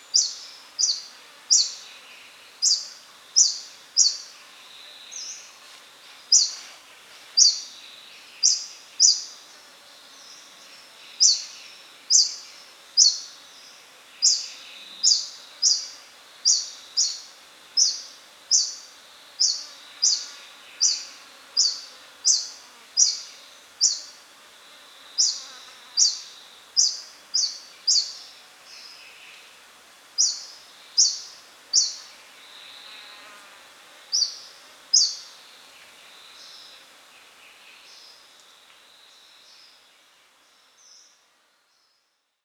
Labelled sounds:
Hume's Leaf Warbler (Phylloscopus humei)
- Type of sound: call